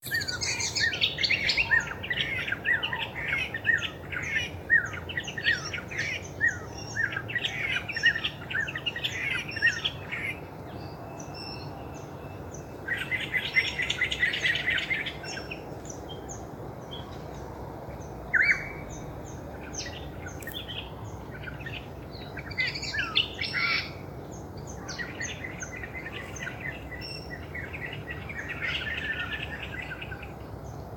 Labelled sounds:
Little Friarbird (Philemon citreogularis)
- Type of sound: song
- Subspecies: sordidus
- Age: adult
- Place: Charles Darwin University, Darwin Municipality, Northern Territory, Australia
- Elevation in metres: 10
- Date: 2021-06-09 08:00